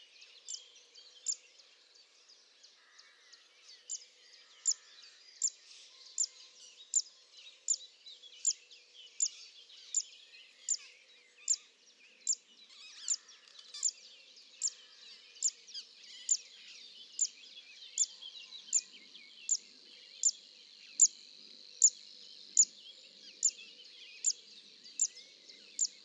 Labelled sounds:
Zitting Cisticola (Cisticola juncidis)
- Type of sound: song